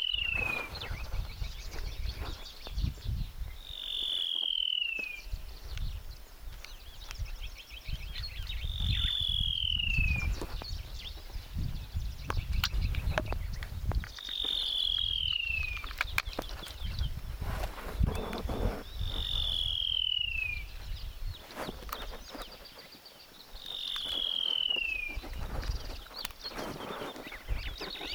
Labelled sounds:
African Rock Pipit (Anthus crenatus)
- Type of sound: song